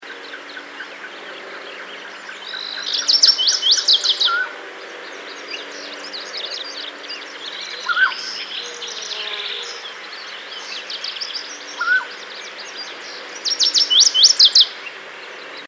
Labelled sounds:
Lazuli Bunting (Passerina amoena)
- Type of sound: song
- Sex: male
- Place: Mix Canyon, Solano County, California, United States
- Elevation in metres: 600
- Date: 2023-05-19 08:54